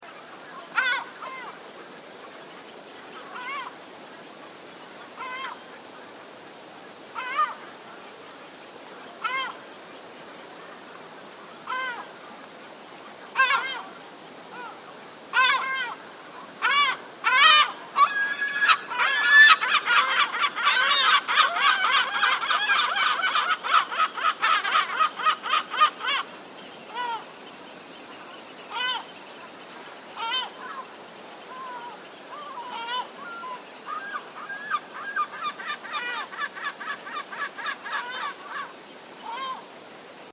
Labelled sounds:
Lesser Black-backed Gull (Larus fuscus)
- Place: island Schiermonnikoog, Netherlands
- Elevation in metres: 1
- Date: 2012-03-15